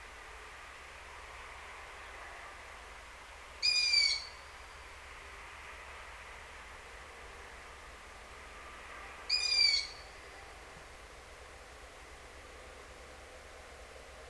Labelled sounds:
Long-eared Owl (Asio otus)